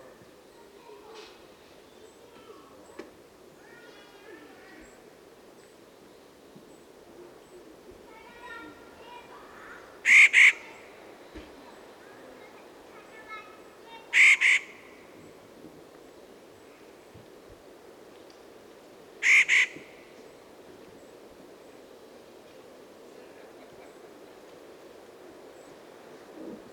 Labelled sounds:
Clark's Nutcracker (Nucifraga columbiana)
- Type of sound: call